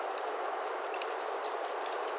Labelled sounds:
Hawfinch (Coccothraustes coccothraustes)
- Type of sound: flight call
- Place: Arrondissement d'Alençon (near Tanville), Orne, Normandy, France
- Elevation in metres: 400
- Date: 2023-11-29 13:49